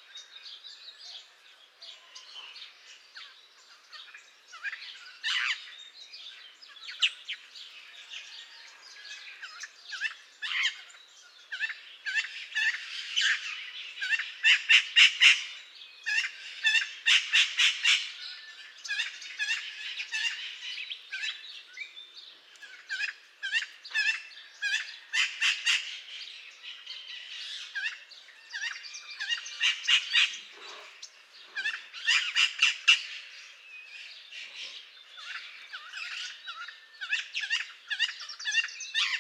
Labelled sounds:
White-fronted Amazon (Amazona albifrons)
- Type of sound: call